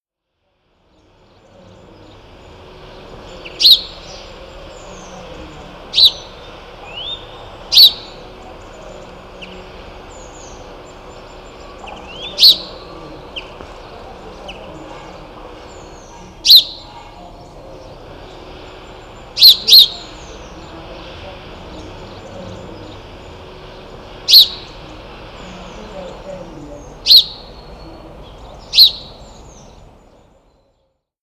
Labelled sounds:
Italian Sparrow (Passer italiae)
- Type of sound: call
- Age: adult
- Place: Bocchigliero, Provincia di Cosenza, Calabria, Italy
- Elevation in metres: 850
- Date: 2022-02-20 08:52